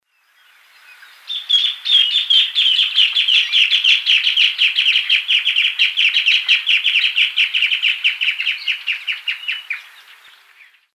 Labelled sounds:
Greater Thornbird (Phacellodomus ruber)
- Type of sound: song
- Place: Vuelta de Obligado, Buenos Aires, Argentina